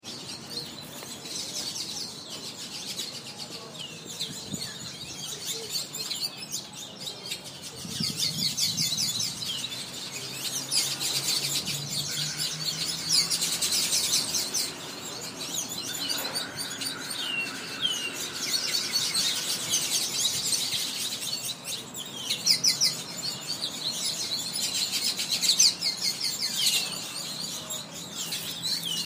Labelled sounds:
Carib Grackle (Quiscalus lugubris)
- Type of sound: call, group singing, song
- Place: Sogamoso, Sogamoso, Boyacá, Colombia
- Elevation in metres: 2550
- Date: 2019-02-18 17:30
- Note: This bird was in a group, many of them in a single urban tree. My camera has low resolution, however some photos and one short video taken from that moment, were uploaded here. First guess is Quiscalus lugubris (Carib Grackle). Esta ave estaba en grupo, muchos de ellos en un solo árbol urbano (junto al edificio de la Alcaldía de Sogamoso). Mi cámara tiene baja resolución, sin embargo unas fotos y un corto video del momento, subidos aquí. Primera opción es Quiscalus lugubris (Carib Grackle)